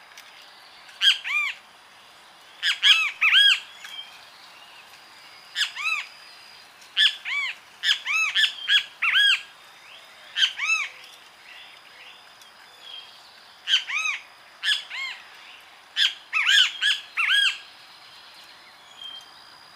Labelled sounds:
Great Kiskadee (Pitangus sulphuratus)